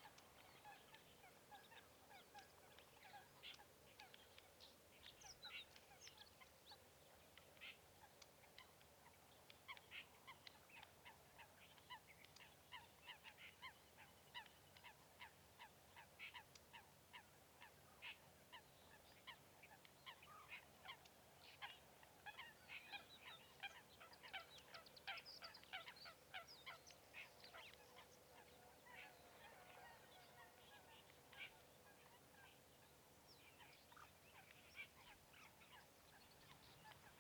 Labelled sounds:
Eurasian Coot (Fulica atra)
- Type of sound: call